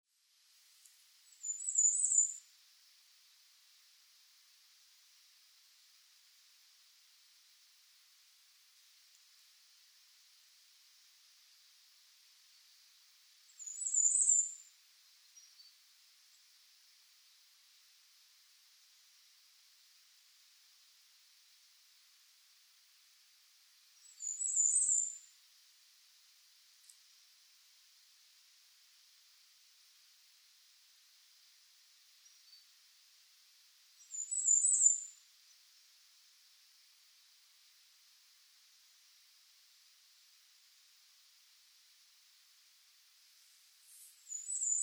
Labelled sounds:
Bay-breasted Warbler (Setophaga castanea)
- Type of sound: song
- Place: Parc national du Fjord-du-Saguenay (Baie-Sainte-Marguerite), La Haute-Côte-Nord, Québec, Canada
- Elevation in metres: 200
- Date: 2015-06-20 07:42